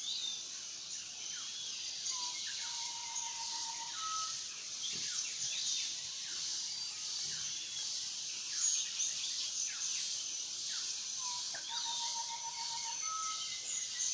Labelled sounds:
Rufous-and-white Wren (Thryophilus rufalbus)
- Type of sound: song